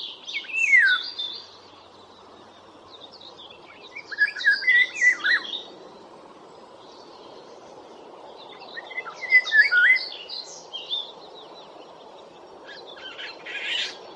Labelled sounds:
Eurasian Golden Oriole (Oriolus oriolus)